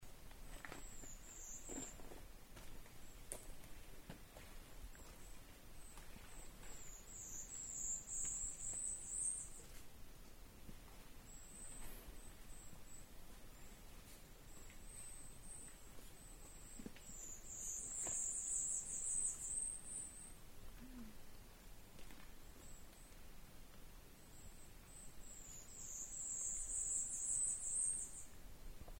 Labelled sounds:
Tanager Finch (Oreothraupis arremonops)
- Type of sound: song
- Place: Galapagos Road, El Cairo / San Jose del Palmar, Valle del Cauca / Choco, W Andes, Colombia
- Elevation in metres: 1800
- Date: 2012-03-20 12:00
- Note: 2 individuals responding to playback behind the bushes